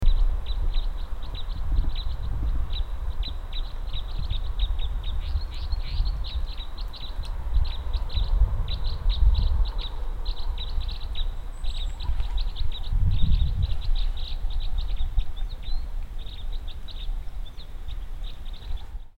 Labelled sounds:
Red Crossbill (Loxia curvirostra)
- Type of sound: flight call
- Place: Łomia, Mława County, Masovian Voivodeship, Poland
- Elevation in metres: 160
- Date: 2016-09-09 09:30
- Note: 11 Red Crosbills flock passing high above the woods. One Crossbill type X flies out of the forest and joins the flock